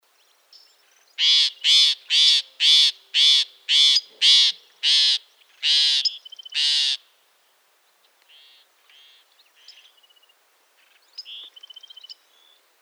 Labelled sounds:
Loggerhead Shrike (Lanius ludovicianus)
- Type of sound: call
- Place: Round Valley, Chiricahua Mountains, Cochise Co., Arizona, United States
- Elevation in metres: 1300
- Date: 2014-08-10 07:53